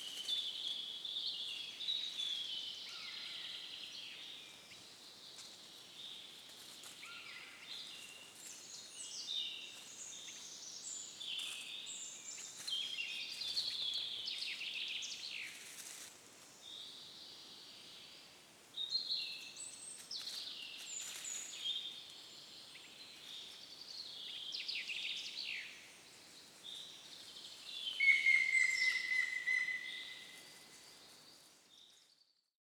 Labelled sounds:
Grey-headed Woodpecker (Picus canus)
- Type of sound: song